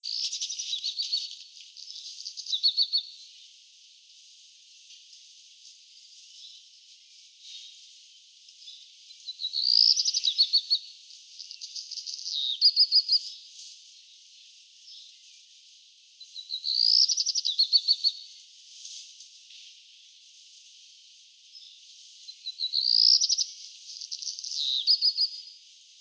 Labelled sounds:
Black Redstart (Phoenicurus ochruros)
- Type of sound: song
- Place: Arrondissement de Tournai-Mouscron (near Komen-Waasten), Henegouwen, Waals Gewest, Belgium
- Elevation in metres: 20
- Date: 2023-05-12 13:00